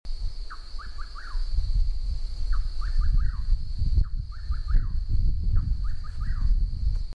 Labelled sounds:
Rufous Nightjar (Antrostomus rufus)
- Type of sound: Response to playback
- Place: Mbaracayú, Canindeyu, Paraguay
- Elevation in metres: 100
- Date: 2008-10-23
- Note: Early evening. Response to playback